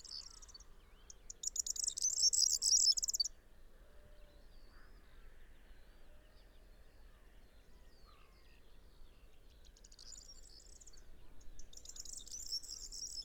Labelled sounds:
Corn Bunting (Emberiza calandra)
- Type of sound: song